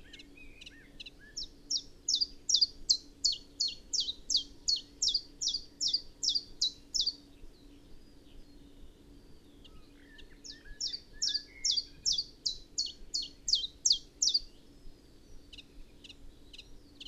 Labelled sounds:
Common Chiffchaff (Phylloscopus collybita)
- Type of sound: song